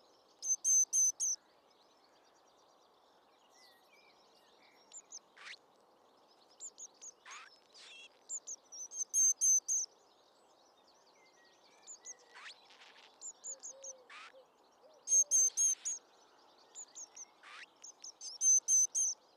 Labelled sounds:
Long-tailed Tit (Aegithalos caudatus)